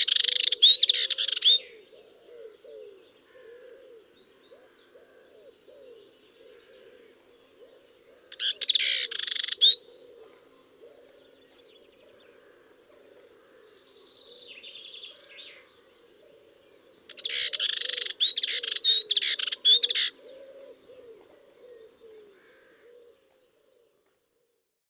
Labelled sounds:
Dartford Warbler (Curruca undata)
- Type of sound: song